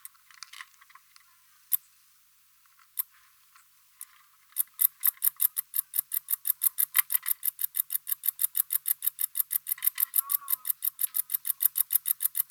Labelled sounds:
Abruzzo Wart-biter (Decticus aprutianus)
- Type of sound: calling song
- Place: Campo Imperatore / Gran Sasso, Italy
- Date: 1978-08-21 09:30